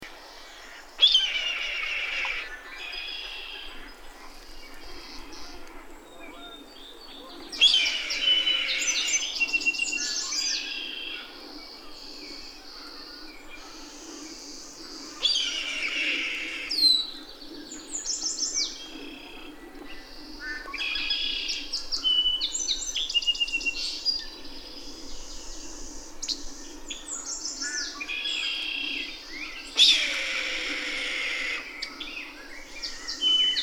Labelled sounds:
Red-tailed Hawk (Buteo jamaicensis)
- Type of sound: call
- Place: 3 km south of Fishing Lake, SK, Canada
- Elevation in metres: 3
- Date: 2013-05-18 08:32